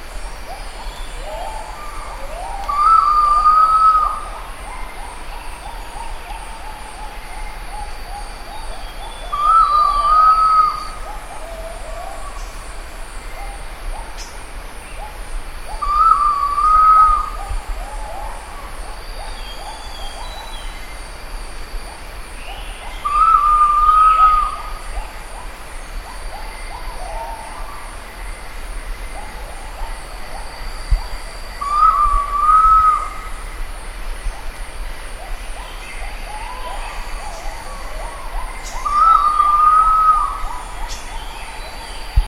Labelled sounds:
Sumatran Ground Cuckoo (Carpococcyx viridis)
- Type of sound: song